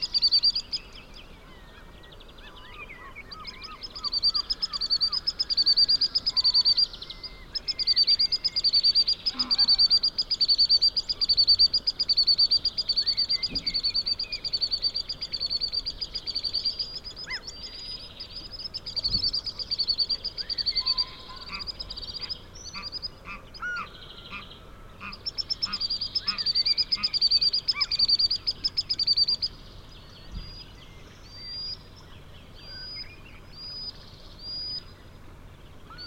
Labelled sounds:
Common Sandpiper (Actitis hypoleucos)